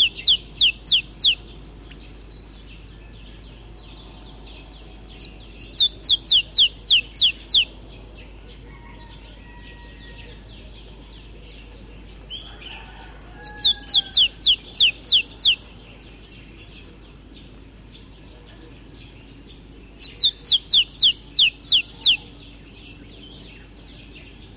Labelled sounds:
Splendid Sunbird (Cinnyris coccinigastrus)
- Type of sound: song